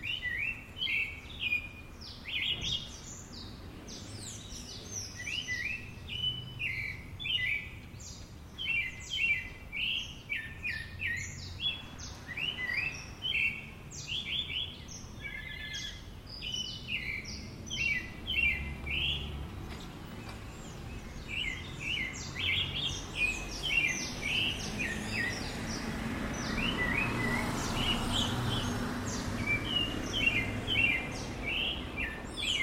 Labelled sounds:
Black-billed Thrush (Turdus ignobilis)
- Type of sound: dawn song